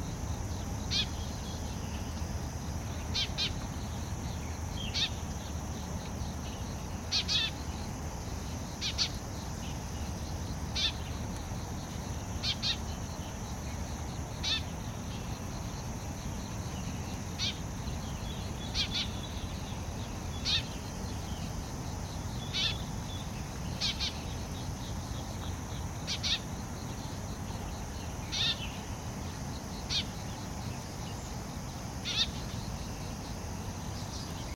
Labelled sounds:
Eurasian Tree Sparrow (Passer montanus)
- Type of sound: call